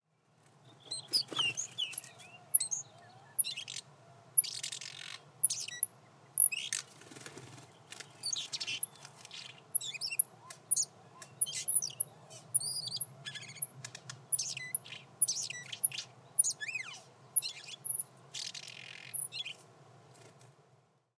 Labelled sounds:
Whinchat (Saxicola rubetra)
- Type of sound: subsong
- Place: Djäkneböle, Umeå, Västerbottens län, Sweden
- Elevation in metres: 40
- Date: 2023-05-19 19:00